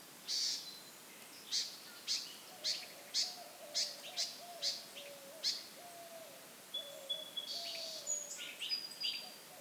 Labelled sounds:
Bewick's Wren (Thryomanes bewickii)
- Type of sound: call
- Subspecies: eremophilus
- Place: Bill Williams River NWR, Arizona, United States
- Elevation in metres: 150
- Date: 2012-06-11
- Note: Natural calls; single-note scold and double-note call